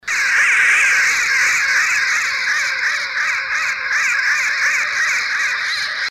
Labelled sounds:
Large Grey Babbler (Argya malcolmi)
- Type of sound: alarm call
- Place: Takari, Sangli, Maharashtra, India
- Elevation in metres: 750
- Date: 1998-10-10 11:30
- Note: Group of babblers mobbing White-eyed Buzzard